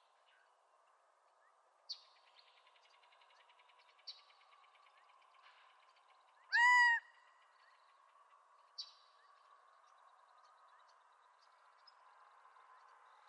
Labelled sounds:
Gambel's Quail (Callipepla gambelii)
- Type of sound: call